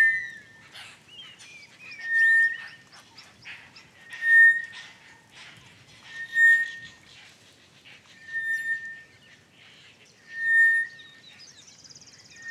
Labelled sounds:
Tropical Boubou (Laniarius major)
- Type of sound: song